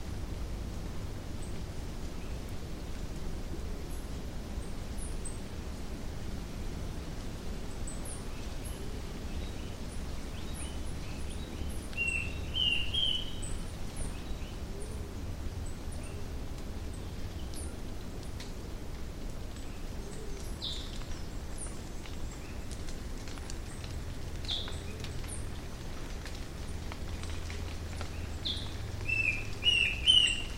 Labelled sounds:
Cundinamarca Antpitta (Grallaria kaestneri)
- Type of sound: song